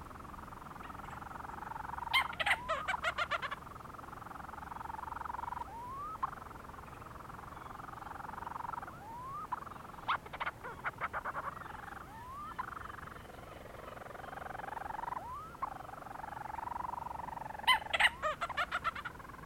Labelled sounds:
Leach's Storm Petrel (Hydrobates leucorhous)